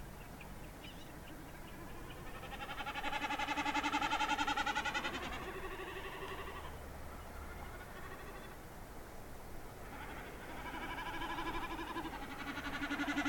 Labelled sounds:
Common Snipe (Gallinago gallinago)